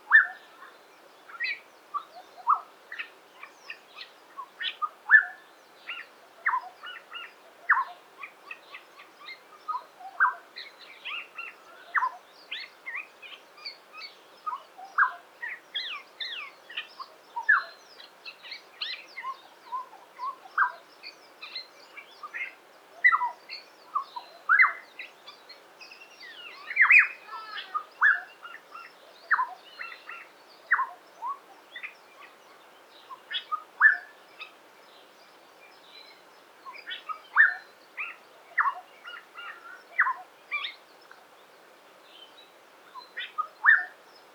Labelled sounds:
Black-headed Oriole (Oriolus larvatus)
- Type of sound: song